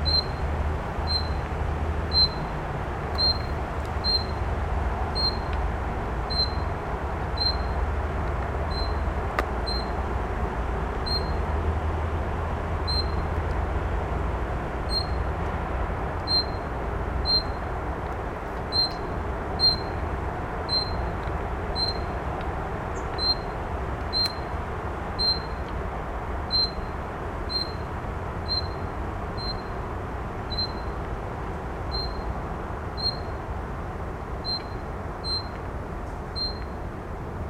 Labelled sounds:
Thrush Nightingale (Luscinia luscinia)
- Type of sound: alarm call